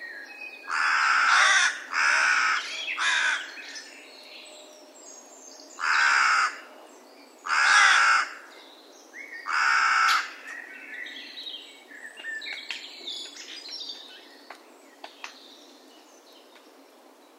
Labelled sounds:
Carrion Crow (Corvus corone)
- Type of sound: call